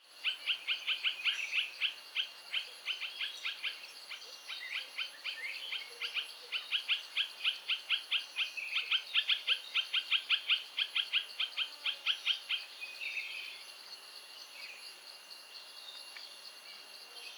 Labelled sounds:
Stripe-throated Bulbul (Pycnonotus finlaysoni)
- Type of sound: alarm call
- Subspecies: eous
- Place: Nakai (Nam Theun 2 surge shaft road), Khammouane, Laos
- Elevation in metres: 550
- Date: 2021-07-13 06:15
- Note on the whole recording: Alarm call (?) for unknown reason